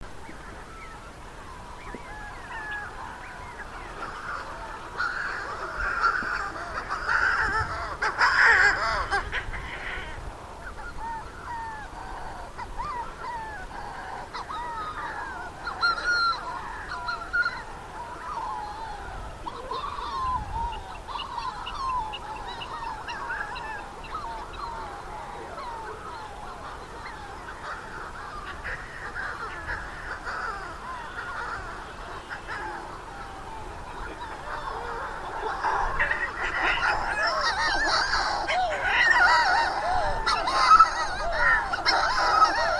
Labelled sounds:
Manx Shearwater (Puffinus puffinus)
- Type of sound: call, nocturnal flight call
- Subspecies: puffinus
- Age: adult
- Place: Lunga, Treshnish Isles, United Kingdom
- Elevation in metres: 40
- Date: 2022-06-30 01:30
- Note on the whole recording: None modified. Birds coming into burrows directly from the sea. Distant chipping call of Common Snipe . Fairley calm night. Recorded with a Olympus WS-852 hand held recorder